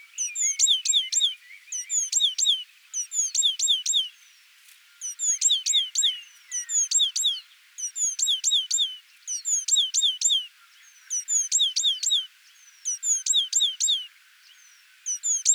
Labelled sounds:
Eurasian Penduline Tit (Remiz pendulinus)
- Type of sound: song